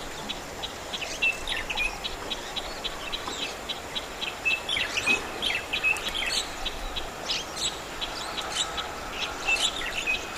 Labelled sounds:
Slaty-breasted Rail (Lewinia striata)
- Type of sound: song